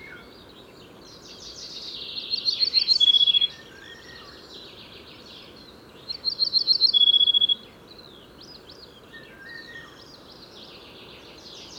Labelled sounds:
Ortolan Bunting (Emberiza hortulana)
- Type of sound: song